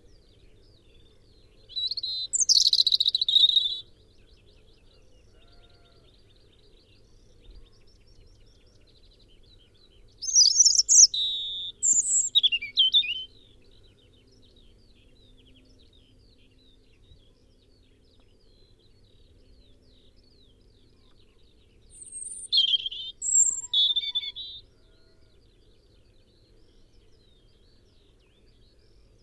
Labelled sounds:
European Robin (Erithacus rubecula)
- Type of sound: song